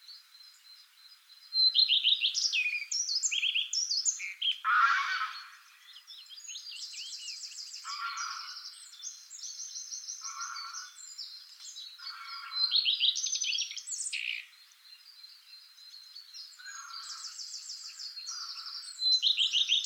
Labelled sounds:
Common Redstart (Phoenicurus phoenicurus)
- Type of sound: song